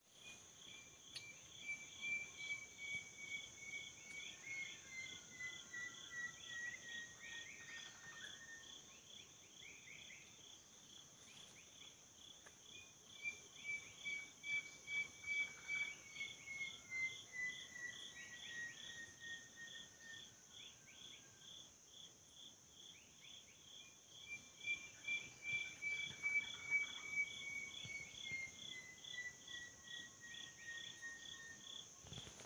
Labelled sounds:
Yellow Longbill (Macrosphenus flavicans)
- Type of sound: song
- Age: adult
- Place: Forest Robin Bridge, Minziro Forest Reserve, Tanzania
- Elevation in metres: 1200
- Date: 2023-05-25 9:34
- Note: Habitat: lowland Forest